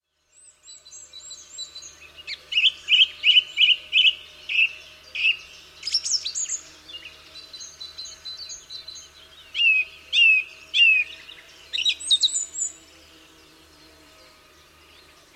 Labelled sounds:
Song Thrush (Turdus philomelos)
- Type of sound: song
- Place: Chabons, France
- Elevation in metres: 500
- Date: 2001-05-20